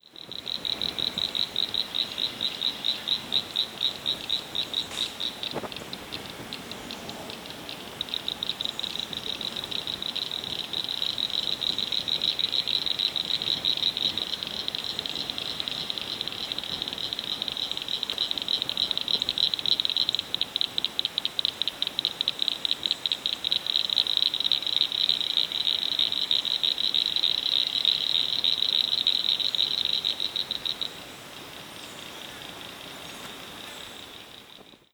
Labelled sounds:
Northern Cricket Frog (Acris crepitans)
- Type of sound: advertisement call
- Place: Big Creek, Cumming, Georgia, United States
- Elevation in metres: 320
- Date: 2010-06-03 11:00